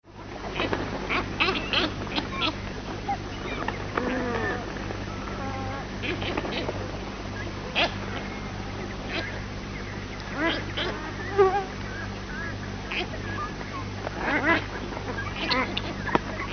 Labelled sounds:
White-faced Ibis (Plegadis chihi)
- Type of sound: call
- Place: Saladillo, Buenos Aires, Argentina
- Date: 1986-01-04